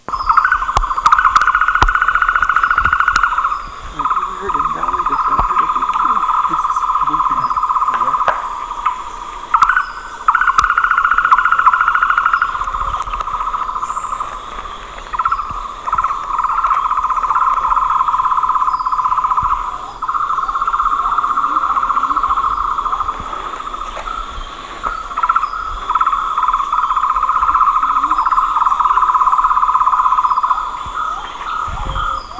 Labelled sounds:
Flame-fronted Barbet (Psilopogon armillaris)
- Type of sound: song
- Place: Bedugul, Bali, Indonesia
- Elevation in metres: 1100
- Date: 1997-08-04